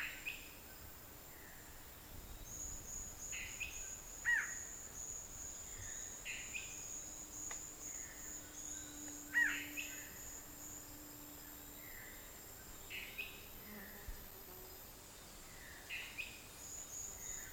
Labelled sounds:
Mouse-colored Antshrike (Thamnophilus murinus)